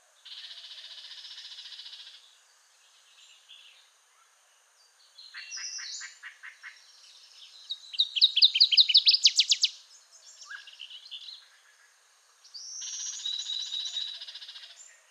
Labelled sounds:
Northern Waterthrush (Parkesia noveboracensis)